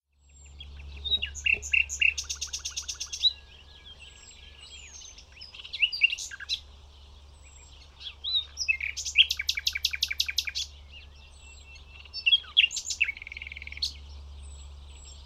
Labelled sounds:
Common Nightingale (Luscinia megarhynchos)
- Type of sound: song
- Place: Livorno Ferraris, Provincia di Vercelli, Piemonte, Italy
- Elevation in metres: 170
- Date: 2021-05-23 12:59